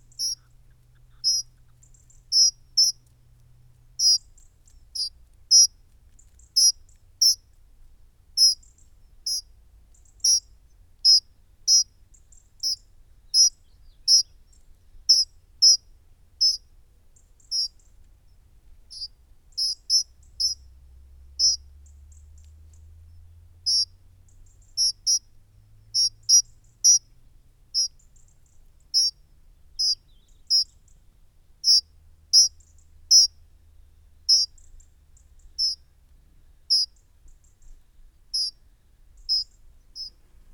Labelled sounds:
Dunnock (Prunella modularis)
- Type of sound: call